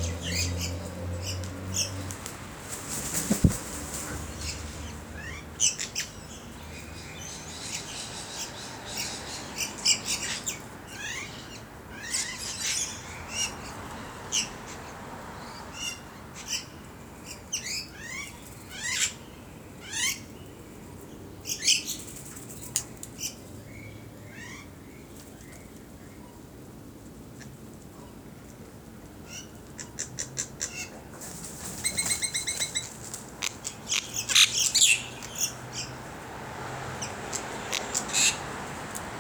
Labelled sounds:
Australian White Ibis (Threskiornis molucca)
- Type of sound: call